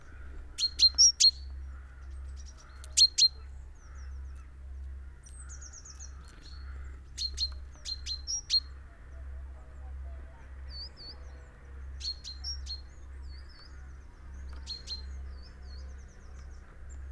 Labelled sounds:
Great Tit (Parus major)
- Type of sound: call
- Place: Caerlaverock WWT, Dumfriesshire, Scotland, United Kingdom
- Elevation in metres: 10
- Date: 2021-01-22 08:15